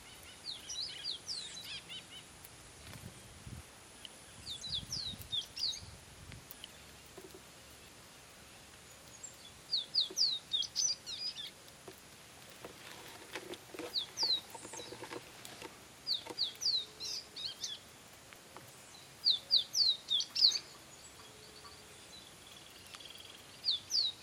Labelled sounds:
Copper Seedeater (Sporophila bouvreuil)
- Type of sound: song
- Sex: female
- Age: adult
- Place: Reserva do Setor Sítio de Recreio Caraíbas-Goiânia, Goiás, Brazil
- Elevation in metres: 750
- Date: 2023-01-11 9:57
- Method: in the hand